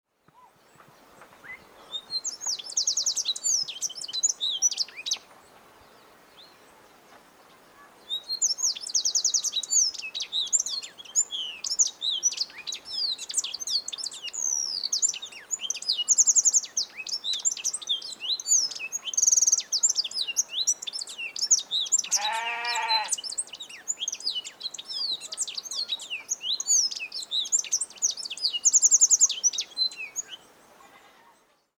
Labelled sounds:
Southern Citril (Crithagra hyposticta)
- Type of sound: song
- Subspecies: brittoni
- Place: Kabolet River, Kapcherop Forest, Cherengani Mountains, Kenya
- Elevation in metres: 2075
- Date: 2017-12-08 15:40